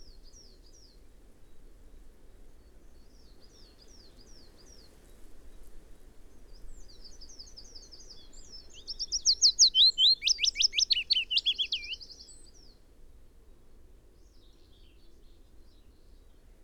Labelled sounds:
Willow Warbler (Phylloscopus trochilus)
- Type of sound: song